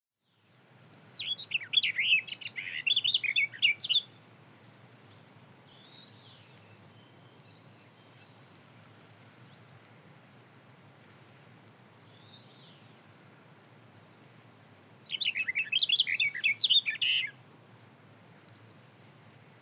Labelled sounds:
Barred Warbler (Curruca nisoria)
- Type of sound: song
- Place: Örskär, Uppland, Sweden
- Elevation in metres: 50
- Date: 2012-06-16 04:10
- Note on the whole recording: Same bird on XC108554 and XC108555